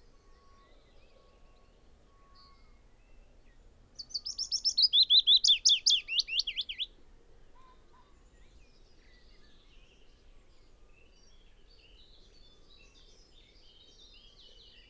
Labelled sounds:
Willow Warbler (Phylloscopus trochilus)
- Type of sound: song